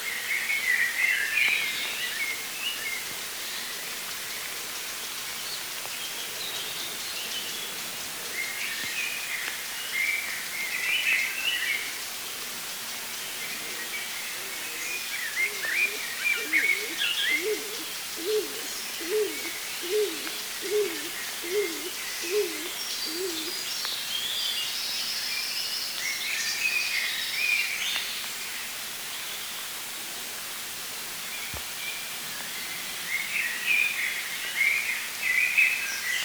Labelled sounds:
Stock Dove (Columba oenas)
- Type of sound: song